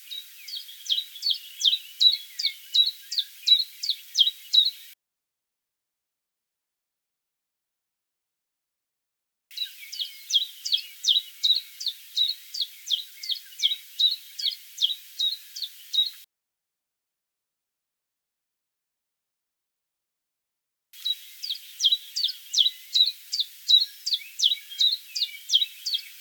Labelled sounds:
Common Chiffchaff (Phylloscopus collybita)
- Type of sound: song
- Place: Irdning (near Bleiberg), Liezen, Steiermark, Austria
- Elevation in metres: 650
- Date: 2023-03-19 12:30